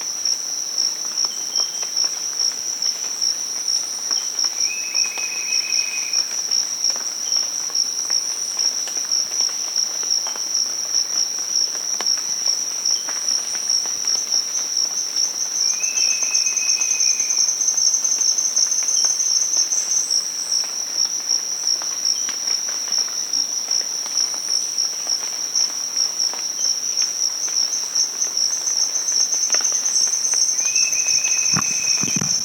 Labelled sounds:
Curve-billed Scythebill (Campylorhamphus procurvoides)
- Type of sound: song